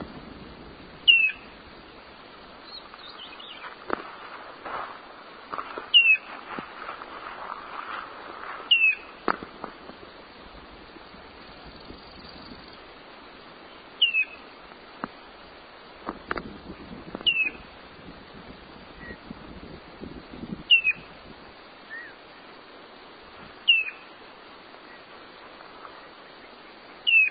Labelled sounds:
Tawny Antpitta (Grallaria quitensis)
- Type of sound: song